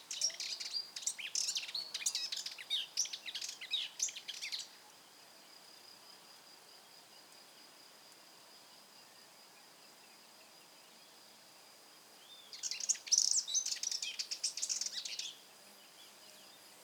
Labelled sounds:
Eastern Subalpine Warbler (Curruca cantillans)